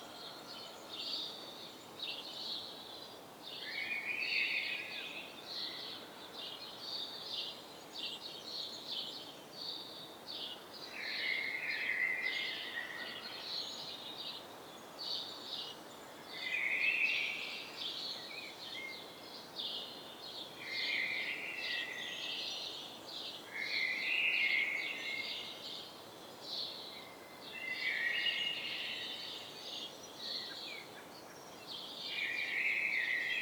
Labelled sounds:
Common Blackbird (Turdus merula)
- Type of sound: song